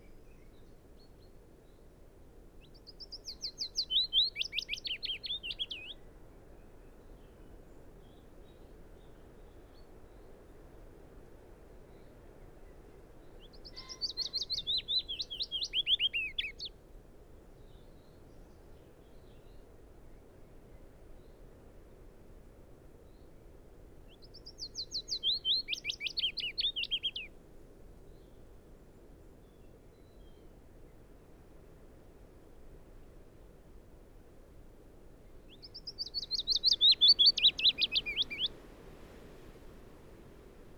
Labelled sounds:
Willow Warbler (Phylloscopus trochilus)
- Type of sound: song
- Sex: male
- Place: Ryedale District (near West Lutton), North Yorkshire, England, United Kingdom
- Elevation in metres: 100
- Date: 2015-05-16 08:06